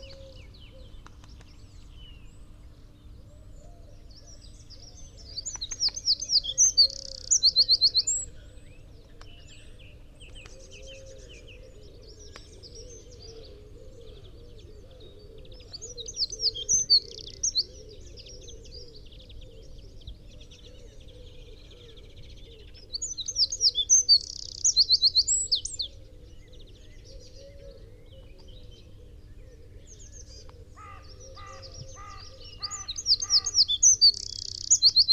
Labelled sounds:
Eurasian Wren (Troglodytes troglodytes)
- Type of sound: song